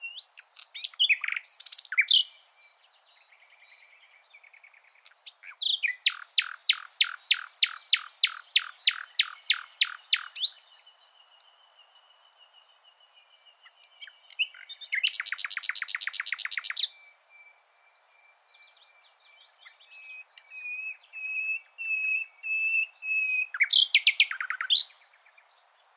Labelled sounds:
Common Nightingale (Luscinia megarhynchos)
- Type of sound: song